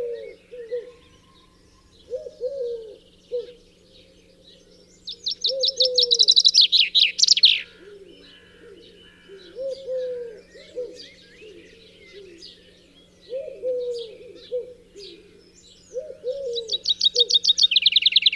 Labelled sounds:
Common Chaffinch (Fringilla coelebs)
- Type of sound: song